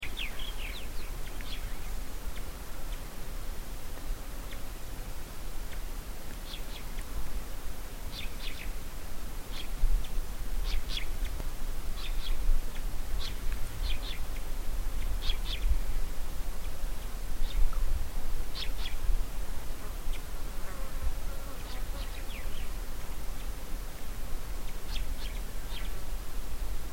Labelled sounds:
Mountain Wheatear (Myrmecocichla monticola)
- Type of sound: call
- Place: Graaff-Reinet, Western District, Eastern Cape, South Africa
- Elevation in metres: 1200
- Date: 2016-05-14 13:00